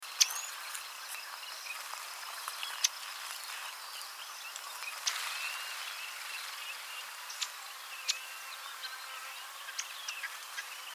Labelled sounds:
White-winged Widowbird (Euplectes albonotatus)
- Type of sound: call
- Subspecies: eques
- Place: PDs Patch, W of Arusha, Arusha Region, Tanzania
- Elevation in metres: 1400
- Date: 2017-11-07 14:04